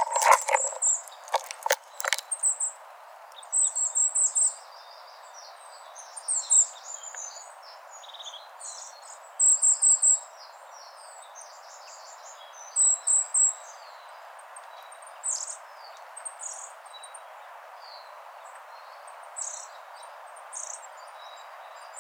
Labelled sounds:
Goldcrest (Regulus regulus)